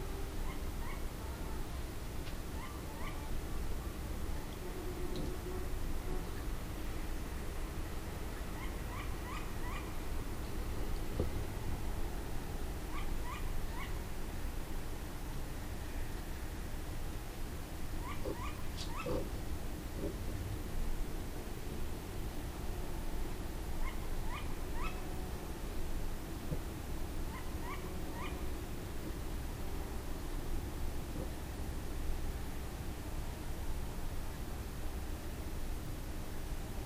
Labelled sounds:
Tawny Owl (Strix aluco)
- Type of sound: call